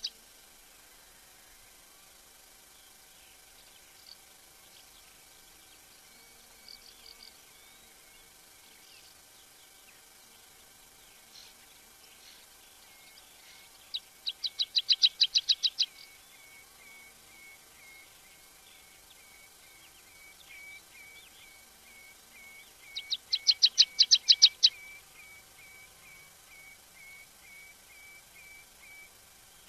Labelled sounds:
Meadow Pipit (Anthus pratensis)
- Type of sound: song